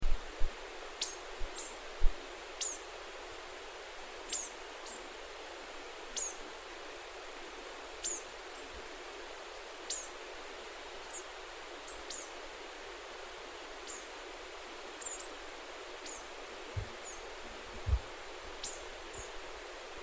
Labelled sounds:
Magpie Tanager (Cissopis leverianus)
- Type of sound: alarm call
- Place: Monte Alegre, Telêmaco Borba, Paraná, Brazil
- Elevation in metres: 850
- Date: 2011-07-23 06:30
- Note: FNJV 29587 - Casa da Floresta